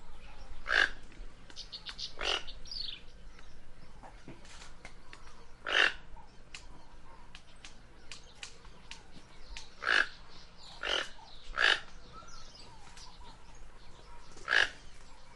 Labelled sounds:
Toco Toucan (Ramphastos toco)
- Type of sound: song